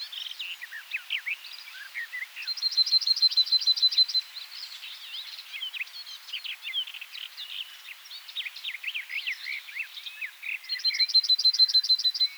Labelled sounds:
Cirl Bunting (Emberiza cirlus)
- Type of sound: song